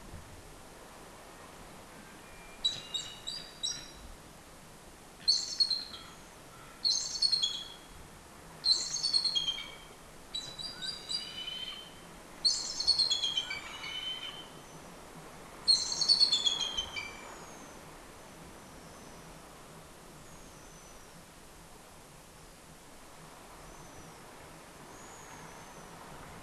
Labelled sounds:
Bald Eagle (Haliaeetus leucocephalus)
- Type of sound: call
- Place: Little Faraday Island, Haida Gwaii, British Columbia, Canada
- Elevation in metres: 10
- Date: 2013-04-01 08:00